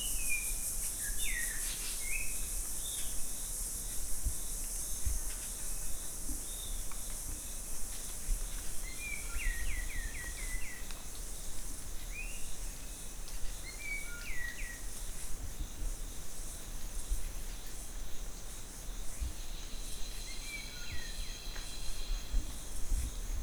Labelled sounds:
Rufous-tailed Palm Thrush (Cichladusa ruficauda)
- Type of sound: song